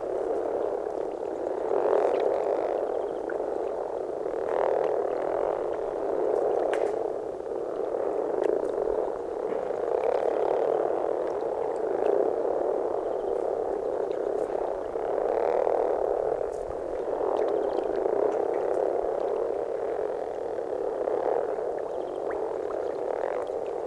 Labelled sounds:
Common Frog (Rana temporaria)
- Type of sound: advertisement call